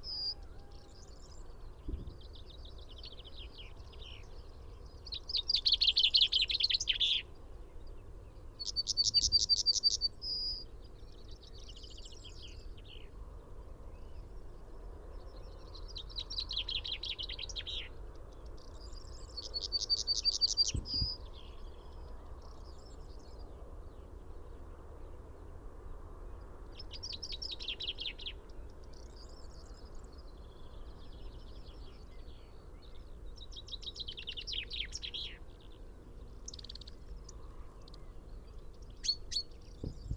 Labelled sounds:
Yellowhammer (Emberiza citrinella)
- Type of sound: song